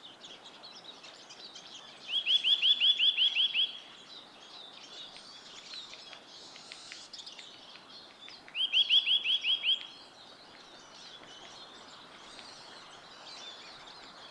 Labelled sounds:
Eurasian Nuthatch (Sitta europaea)
- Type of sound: song